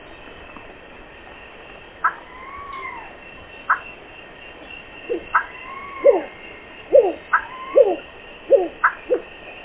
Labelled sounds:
Mottled Owl (Strix virgata)
- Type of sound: song
- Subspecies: virgata
- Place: Casa Divina Lodge, Mindo, Pichincha, Ecuador
- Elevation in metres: 1300
- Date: 2021-09-14 18:36